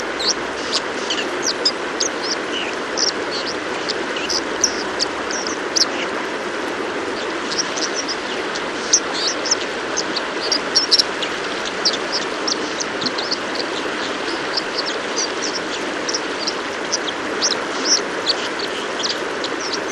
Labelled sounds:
White-throated Dipper (Cinclus cinclus)